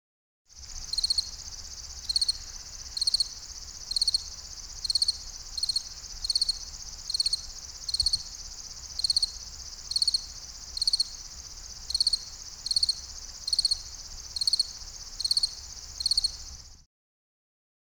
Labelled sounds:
House cricket (Acheta domesticus)
- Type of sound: song
- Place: Gmina Lipowiec Kościelny, mławski, mazowieckie, Poland
- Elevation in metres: 120
- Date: 2015-06-20 00:00